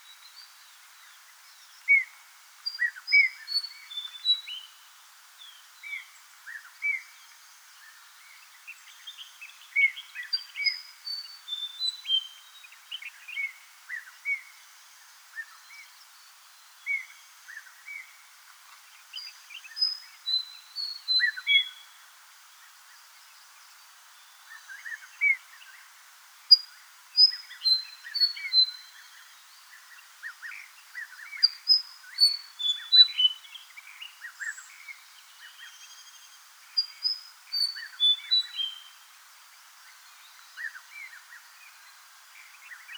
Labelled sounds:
White-throated Fantail (Rhipidura albicollis)
- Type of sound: song